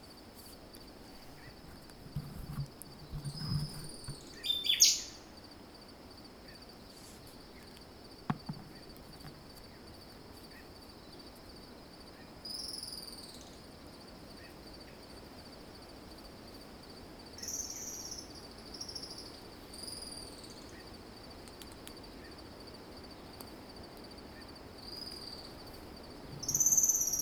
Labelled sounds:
Melanesian Thicketbird (Cincloramphus whitneyi)